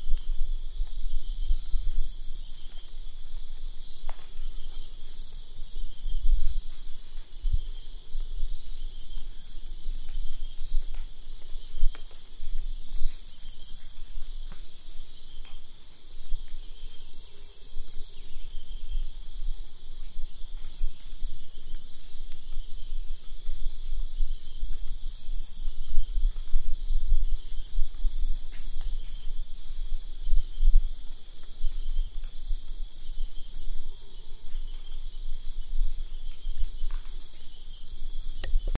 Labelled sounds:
Tropical Kingbird (Tyrannus melancholicus)
- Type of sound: song